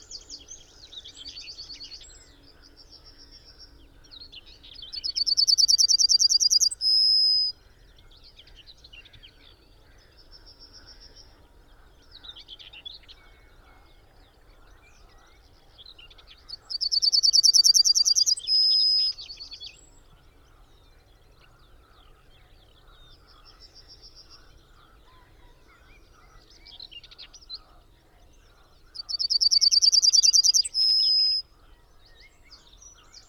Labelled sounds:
Yellowhammer (Emberiza citrinella)
- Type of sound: song